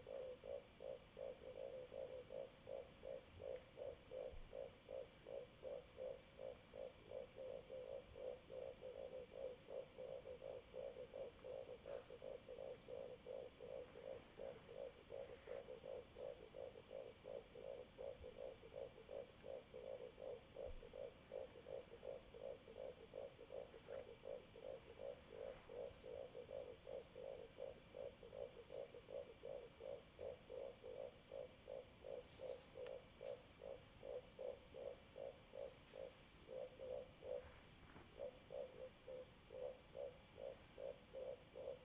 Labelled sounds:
Australian Boobook (Ninox boobook)
- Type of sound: song